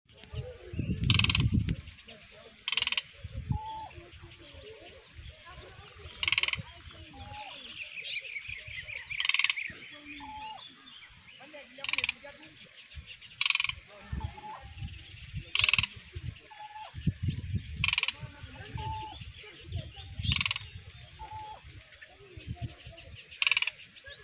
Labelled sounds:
Grey-headed Bushshrike (Malaconotus blanchoti)
- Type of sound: call
- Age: adult
- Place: Mandegee farm, oloitoktok, Kenya
- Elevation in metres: 1500
- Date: 2021-01-24 09:04
- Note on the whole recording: one of the two birds seen giving two different call types